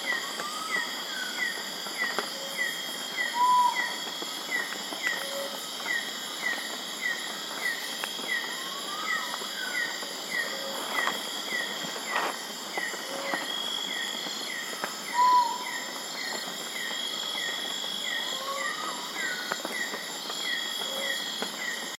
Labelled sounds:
Gould's Frogmouth (Batrachostomus stellatus)
- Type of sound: song